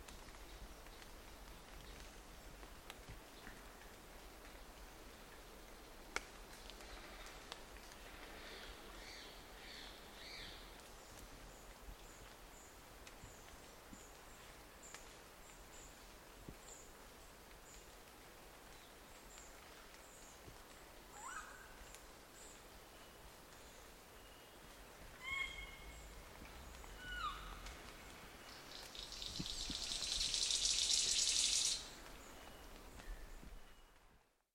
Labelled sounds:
King of Saxony Bird-of-paradise (Pteridophora alberti)
- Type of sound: song